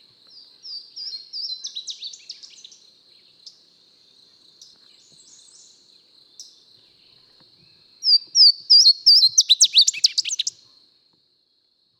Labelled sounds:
Louisiana Waterthrush (Parkesia motacilla)
- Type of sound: call, song
- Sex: male
- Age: adult
- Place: McCormack Lake, Mark Twain NF, MO, United States
- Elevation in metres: 180
- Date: 2023-05-23 08:45
- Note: one song at distance, it flew in with faint chips and then let loose a very loud song (wonderful) and immediately took off again (broke my heart); different from recorded earlier